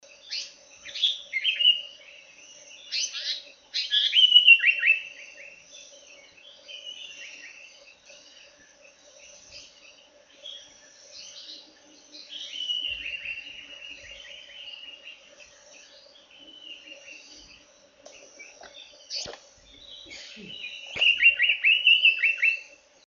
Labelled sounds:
African Paradise Flycatcher (Terpsiphone viridis)
- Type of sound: song
- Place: South Luangwa National Park Home, Zambia
- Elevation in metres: 510
- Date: 2005-11-01 06:00